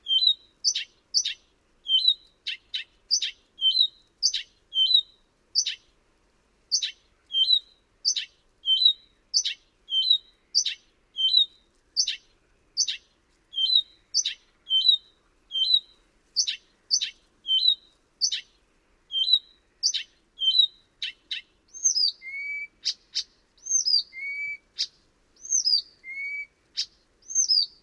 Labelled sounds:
Blyth's Reed Warbler (Acrocephalus dumetorum)
- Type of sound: song
- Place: polder de Robbenjager, Texel, Noord-Holland, Netherlands
- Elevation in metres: 0
- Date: 2016-06-11 01:00
- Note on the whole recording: Song during the night, full of mimicry